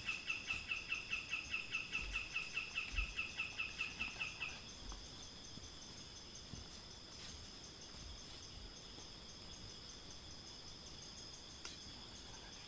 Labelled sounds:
Magdalena Tapaculo (Scytalopus rodriguezi)
- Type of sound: song